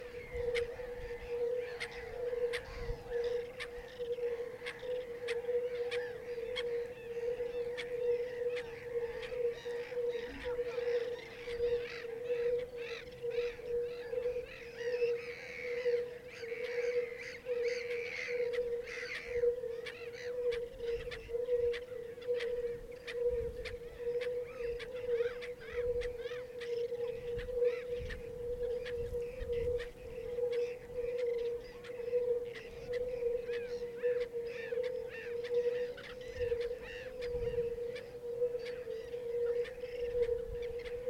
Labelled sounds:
Black-headed Gull (Chroicocephalus ridibundus)
- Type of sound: call, flight call
- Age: adult
- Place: Gmina Krzywiń (near Jerka), Powiat kościański, Wielkopolskie, Poland
- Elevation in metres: 70
- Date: 2021-05-18 18:02
- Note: Flooded meadows in small river valley. At least 50 birds. European fire-bellied toad in the background. Recorder Zoom H1n. No edit